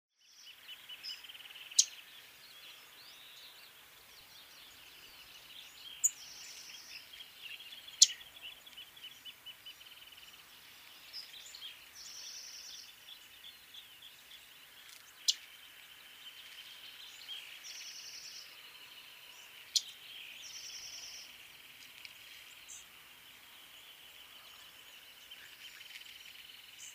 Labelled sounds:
Black-throated Grey Warbler (Setophaga nigrescens)
- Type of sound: call, flight call
- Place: Otay Mountain, near Dulzura, San Diego County, California, United States
- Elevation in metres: 1000
- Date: 2020-04-14 07:17
- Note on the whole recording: "chip" and "seet" calls, a few made in short flights while foraging